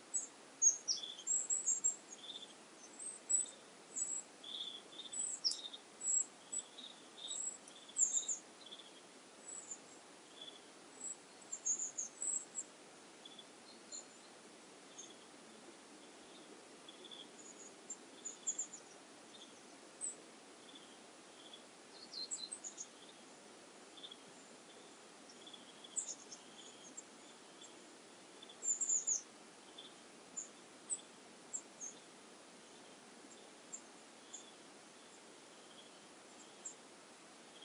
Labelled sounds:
European Crested Tit (Lophophanes cristatus)
- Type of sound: call